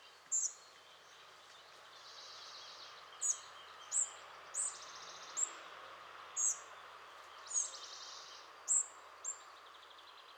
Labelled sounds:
Spotted Flycatcher (Muscicapa striata)
- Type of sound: resonant song, song
- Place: Fontainebleau, Seine-et-Marne, Île-de-France, France
- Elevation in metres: 130
- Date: 2020-05-18 06:00